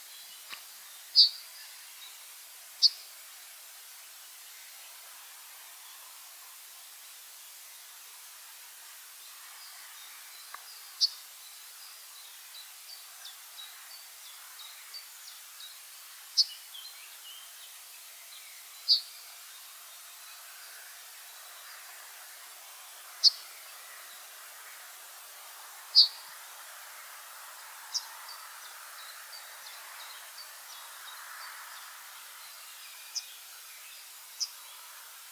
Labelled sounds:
Yellowhammer (Emberiza citrinella)
- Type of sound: call